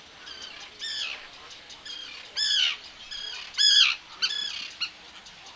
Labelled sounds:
Common Tern (Sterna hirundo)
- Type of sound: flight call
- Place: Arrondissement de Nîmes (near Vauvert), Gard, Occitanie, France
- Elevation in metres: 0
- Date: 2023-06-08 08:00